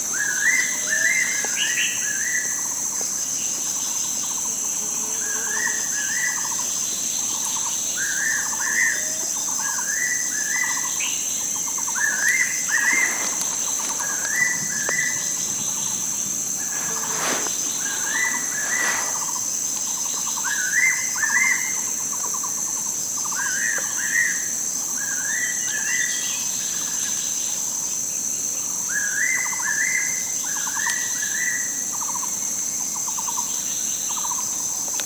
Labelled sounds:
Fairy Pitta (Pitta nympha)
- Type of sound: song